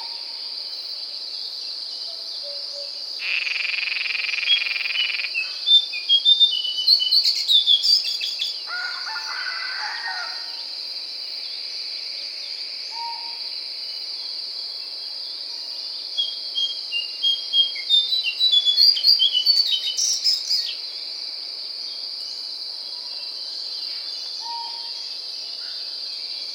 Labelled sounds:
Lesser Shortwing (Brachypteryx leucophris)
- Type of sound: song